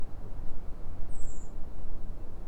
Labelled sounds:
Redwing (Turdus iliacus)
- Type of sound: nocturnal flight call
- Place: Minnertsga, Waadhoeke, Friesland, Netherlands
- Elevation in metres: 0
- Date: 2024-03-22 03:00